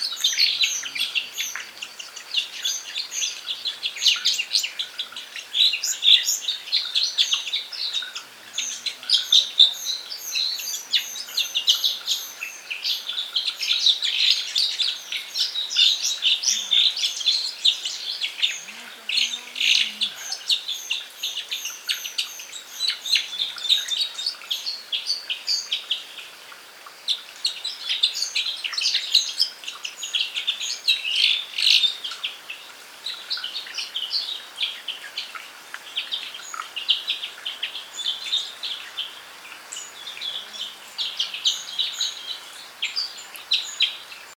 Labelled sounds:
Red Crossbill (Loxia curvirostra)
- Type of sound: subsong?